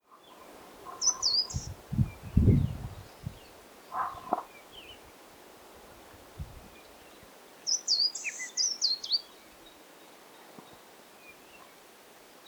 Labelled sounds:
Fairy Flycatcher (Stenostira scita)
- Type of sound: call
- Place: Karee Kloof Private Nature Reserve, Free State, South Africa
- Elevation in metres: 1400
- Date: 2018-11-21 11:44
- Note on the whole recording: Red-faced Mousebird, Neddicky, Brown-crowned Tchagra and Black-throated Canary calling in background. Amplification Peak -3.0dB, Noise Reduction 12dB, High Pass Filter 300hz 12dB